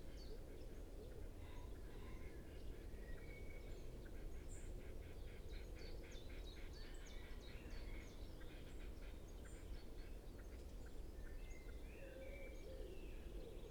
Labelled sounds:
Eurasian Blackcap (Sylvia atricapilla)
- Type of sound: song